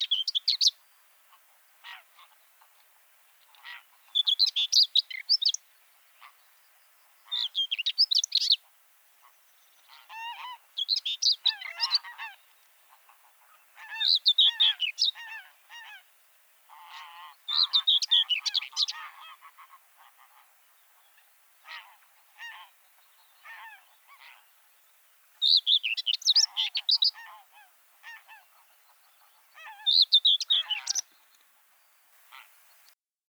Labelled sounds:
Common Whitethroat (Curruca communis)
- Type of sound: song